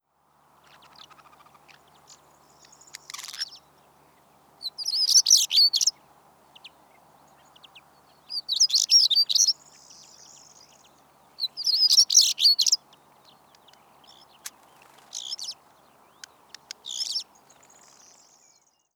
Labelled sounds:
European Stonechat (Saxicola rubicola)
- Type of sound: alarm call, call, song
- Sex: male
- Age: adult
- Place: León (near Cembranos), León, Castilla y León, Spain
- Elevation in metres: 800
- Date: 2024-02-17 9:20
- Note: Same birds of the XC875388 file. Monitoring the behaviour for around 50 minutes of two adult males in a territorial dispute (only a few segments of the total recording are shared here). Observed another two, in total there were 4 males in a territorial dispute. These two males didn't stop chasing each other during the time observed, using 4 landings to stop and sing. As soon as one began to sing, the other would come and chase the male of the site and start singing, but very briefly and often in imitation of other species. As soon as the first male landed on another landing, the second male would fly off calling "tchek-tchek" (typically of Muscicapidae family) and chase the first male. This behaviour was repeated throughout the 50 minutes, with only one male being observed once with an insect in its beak! A recorder was left on one of the 4 landings used by these individuals, recording for 40 minutes. I only saw one female in the area briefly, so I suppose the dispute was over territory. Throughout the time I was following the two males, in the middle of their songs, in my opinion, imitations of the following species appeared: Mer api, Pic pic, Act hyp, Tri och, But but, Tur mer, Ser ser, Cor mon, Gal cri, Stu uni/vul, Lin can, Par maj, Car car, Pas mon, Mot fla, Fal tin, Cya cae, Ant pra/spi, Lul arb, Phy col y Tur phi